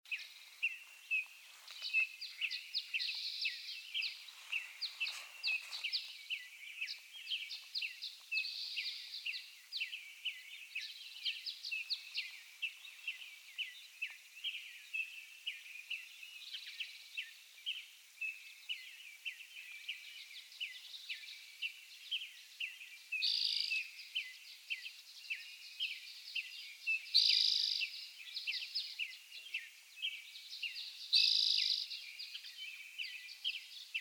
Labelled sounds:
Western Bluebird (Sialia mexicana)
- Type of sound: dawn calling
- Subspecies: occidentalis
- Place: Baldwin Lake, San Bernardino, California, United States
- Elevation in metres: 2300
- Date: 2000-05-24 05:00
- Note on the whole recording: Gold Mountain above Baldwin Lake; not seen; "song" at dawn; interval shortened at 1:44